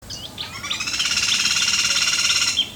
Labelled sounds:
Common Flameback (Dinopium javanense)
- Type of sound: song
- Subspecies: javanense
- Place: Tambon Sai Ma, Amphoe Mueang Nonthaburi, Chang Wat Nonthaburi, Thailand
- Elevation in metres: 10
- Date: 2018-02-06 14:30